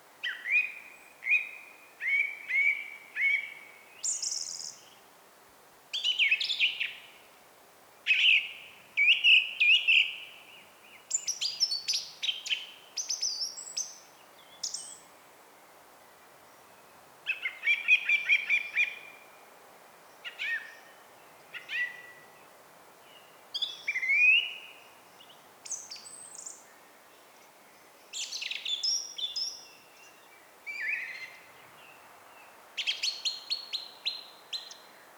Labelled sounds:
Song Thrush (Turdus philomelos)
- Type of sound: song